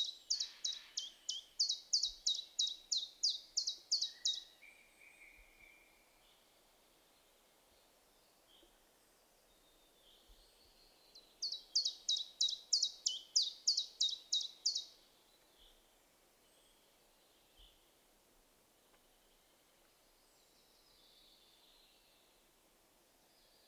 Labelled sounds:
Common Chiffchaff (Phylloscopus collybita)
- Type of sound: song